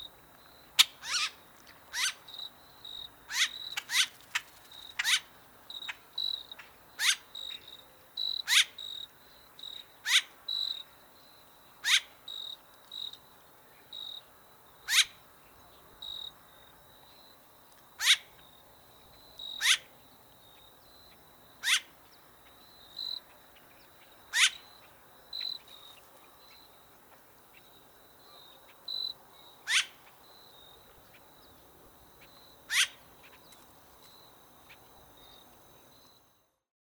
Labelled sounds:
Great-tailed Grackle (Quiscalus mexicanus)